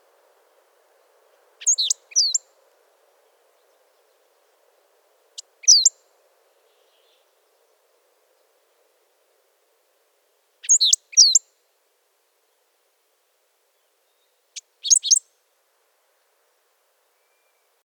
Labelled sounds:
Five-striped Sparrow (Amphispizopsis quinquestriata)
- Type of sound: song